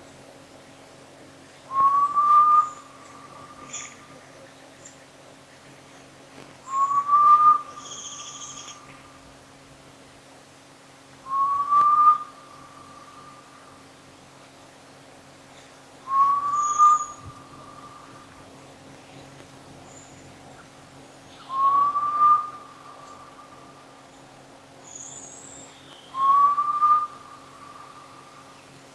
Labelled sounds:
Hill Partridge (Arborophila torqueola)
- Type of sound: song